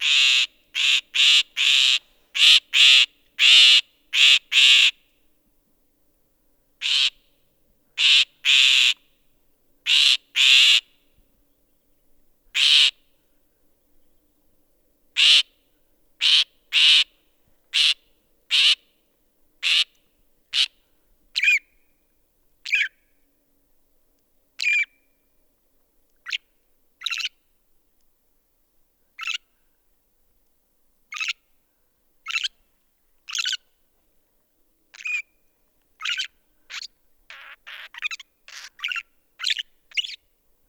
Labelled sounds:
Northern Shrike (Lanius borealis)